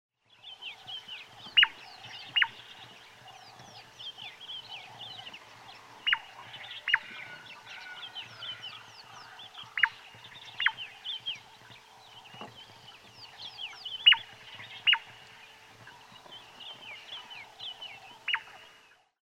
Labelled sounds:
Crimson-breasted Shrike (Laniarius atrococcineus)
- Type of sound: call
- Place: Mahango Game reserve, Namibia
- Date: 2016-11-19 7:00